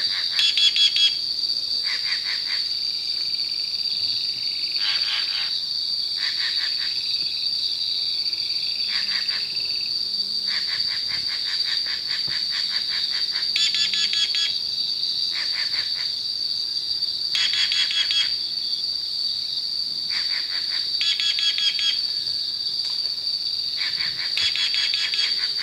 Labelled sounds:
Inca Jay (Cyanocorax yncas)
- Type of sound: call